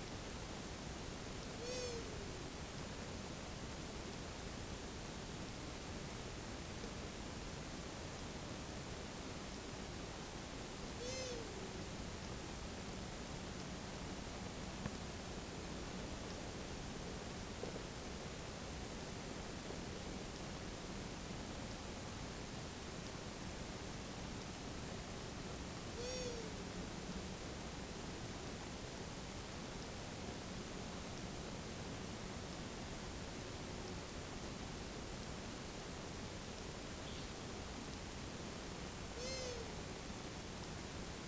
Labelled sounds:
Long-eared Owl (Asio otus)
- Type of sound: song